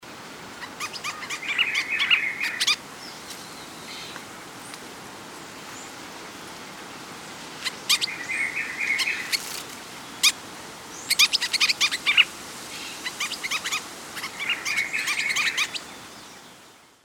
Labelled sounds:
Blue-naped Chlorophonia (Chlorophonia cyanea)
- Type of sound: call
- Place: Serra dos Orgaos National Park. Teresopolis, Brazil
- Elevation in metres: 1600
- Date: 2002-09-12 08:55
- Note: Pedra do Sino trail. Montane forest. Pair in canopy of 12 m high Melostomatacea where they had been eating fruit. This is Call A in our DVD-ROM 'Birds of Brazil'